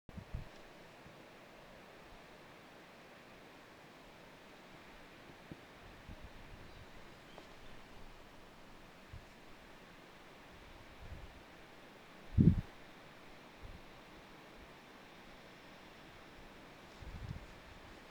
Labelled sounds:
Azores Bullfinch (Pyrrhula murina)
- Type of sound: call
- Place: Centro Ambiental do Priolo, Portugal
- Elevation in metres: 550
- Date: 2018-06-29 15:11